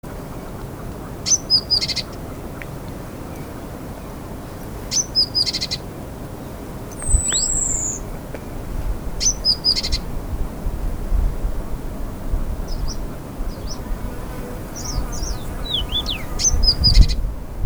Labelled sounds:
Azure Tit (Cyanistes cyanus)
- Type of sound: song
- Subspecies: flavipectus
- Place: Tulkibas, South Kazakhstan, Kazakhstan
- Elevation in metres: 1900
- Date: 2014-05-14 04:30